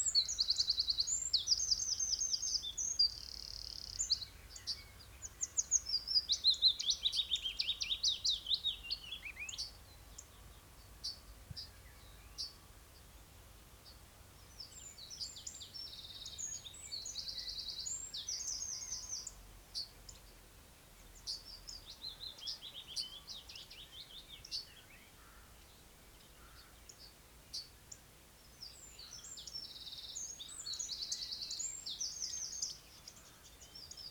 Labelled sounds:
Willow Warbler (Phylloscopus trochilus)
- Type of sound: song